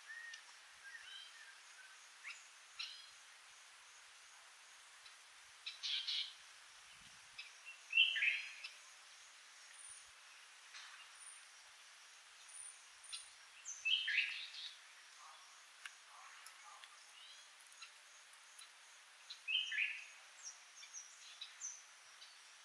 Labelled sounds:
White-bellied Tit (Melaniparus albiventris)
- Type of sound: call